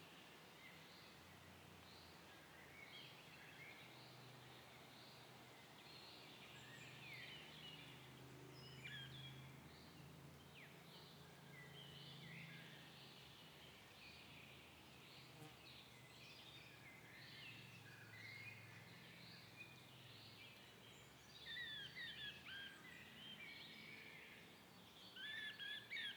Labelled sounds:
Common Blackbird (Turdus merula)